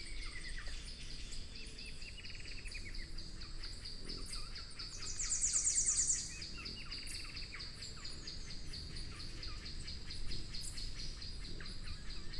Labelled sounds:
Temminck's Seedeater (Sporophila falcirostris)
- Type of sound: song